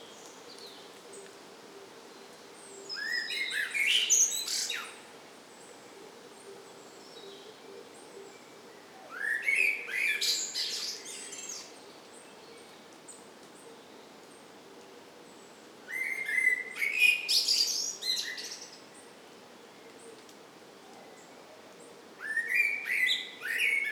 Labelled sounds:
Common Blackbird (Turdus merula)
- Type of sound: song